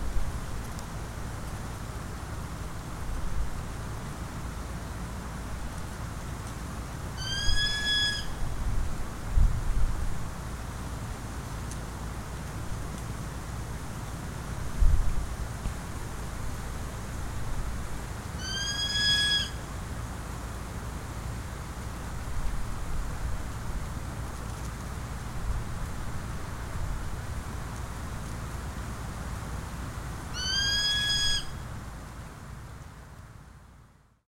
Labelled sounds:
Buffy Fish Owl (Ketupa ketupu)
- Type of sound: call